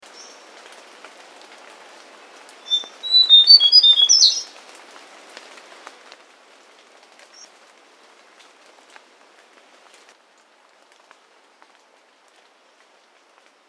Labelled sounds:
Lesser Shortwing (Brachypteryx leucophris)
- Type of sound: song
- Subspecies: nipalensis
- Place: Mishmi Hills, nr Tawarigaon (1), Arunachal Pradesh, India
- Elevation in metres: 900
- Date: 2013-04-12 12:26
- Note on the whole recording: Same bird as on XC157892 after playback. Two cuts joined together. The quiet vocalisations starting at 1:30 (1min 30sec) were also made by the shortwing